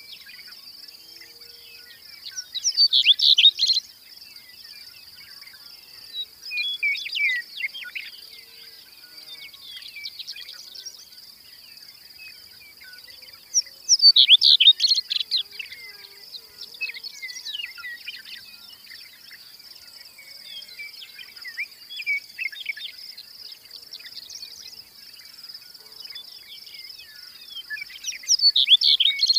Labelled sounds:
Chestnut-collared Longspur (Calcarius ornatus)